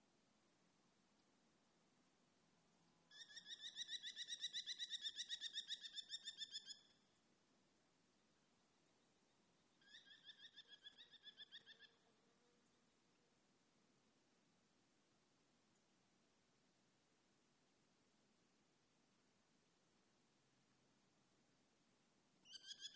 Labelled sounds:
Merlin (Falco columbarius)
- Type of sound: call
- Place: Dumpling Point, Alaska, United States
- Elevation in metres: 77
- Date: 2016-08-14
- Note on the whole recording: Site located on the initial slope of Dumpling Mountain, about 93 meters line-of-sight from Naknek Lake and 60 meters vertically above it. Site is located about 6 km from Brooks Camp. Viereck Class I.C.3.a. Mixed Spruce - Paper Birch Woodland